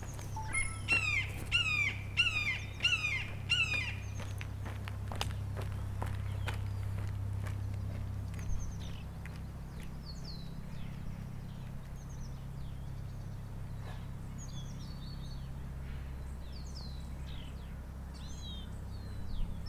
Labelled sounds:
Red-shouldered Hawk (Buteo lineatus)
- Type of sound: call